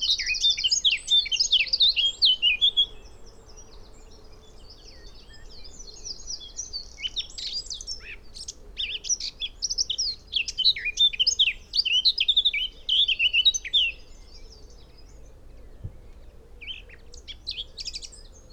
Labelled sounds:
Eurasian Blackcap (Sylvia atricapilla)
- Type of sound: song